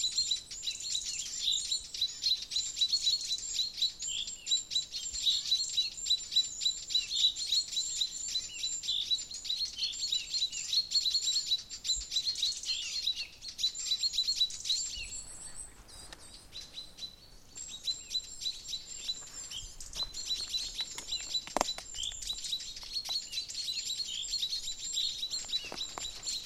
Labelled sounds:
Common Chaffinch (Fringilla coelebs)
- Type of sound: alarm call